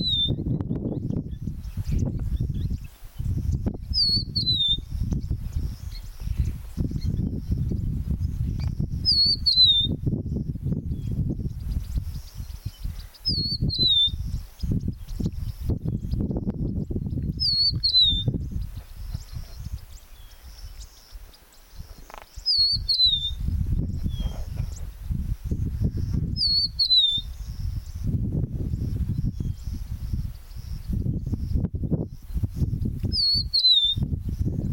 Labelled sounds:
Rufous-naped Lark (Mirafra africana)